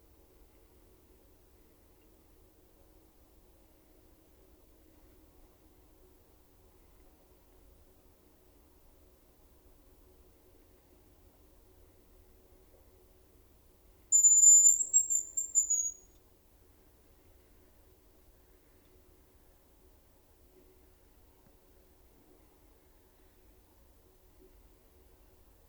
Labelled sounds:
Hazel Grouse (Tetrastes bonasia)
- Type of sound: song